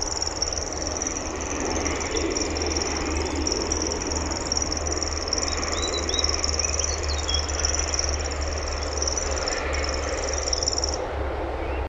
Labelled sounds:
Common Grasshopper Warbler (Locustella naevia)
- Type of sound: song